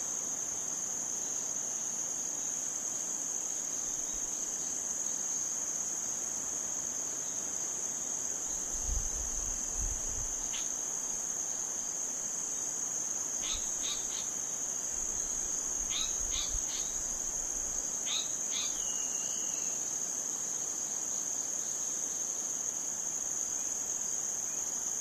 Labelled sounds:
Japanese Paradise Flycatcher (Terpsiphone atrocaudata)